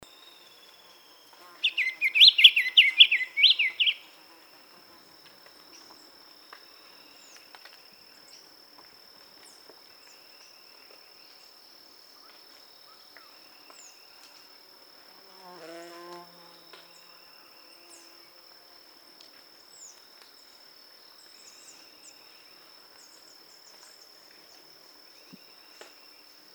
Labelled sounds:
Diademed Tanager (Stephanophorus diadematus)
- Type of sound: song
- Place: Parque Estadual Intervales. Barra Grande, Brazil
- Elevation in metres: 900
- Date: 2004-04-06 08:05